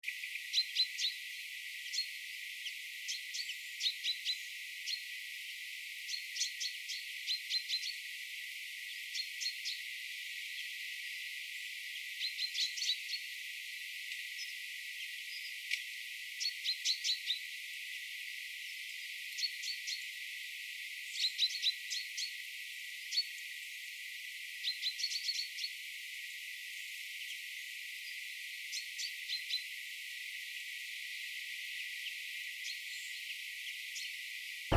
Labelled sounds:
Common Chaffinch (Fringilla coelebs)
- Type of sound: call
- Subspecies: coelebs
- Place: Elbrusskiy rayon, Kabardino-Balkarskaya Republits, Russian Federation
- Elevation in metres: 1500
- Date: 2016-10-13 08:00